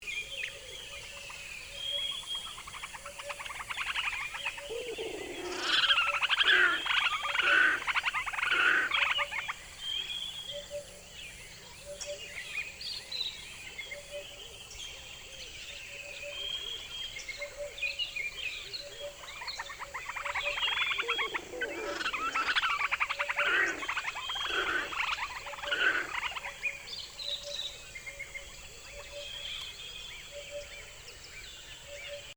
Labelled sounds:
Black Crake (Zapornia flavirostra)
- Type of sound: call
- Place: Bochum, Central, Limpopo, South Africa
- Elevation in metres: 750
- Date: 2016-12-20 06:00
- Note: Extracted from a surround recording I made. I have heard these kind of squabbling sounds a couple of times on recordings I made during this period, but I have absolutely no idea what they are. Any pointers would be most greatly appreciated. Thank you!